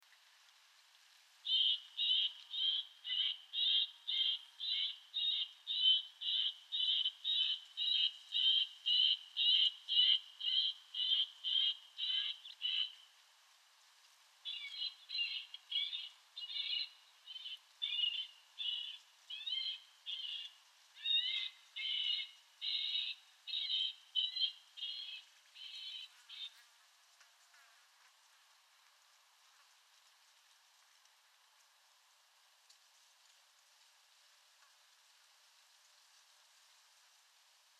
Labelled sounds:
Loggerhead Shrike (Lanius ludovicianus)
- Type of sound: call, song
- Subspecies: excubitorides
- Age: adult
- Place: San Simon, Cochise County, Arizona, United States
- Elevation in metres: 1100
- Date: 2020-11-19 10:28
- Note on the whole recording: not seen; in a large pecan orchard to which I did not have access; the first four songs have three natural intervals (long intervals), and there is a natural interval in between the songs starting at 8:32 and 9:54; the song starting at 10:37 may be a fragment; these "songs" seem to be stereotyped and consist of two different whine series (Pieplow); this bird could be resident or a winterer here; whatever the function (territorial), interesting for the middle of November; all of these combined recordings are in reverse chronological order, closer to more distant; and you will just love the train!